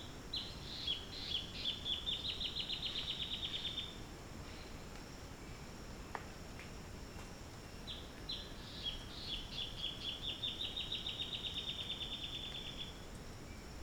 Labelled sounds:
Striated Antbird (Drymophila devillei)
- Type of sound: song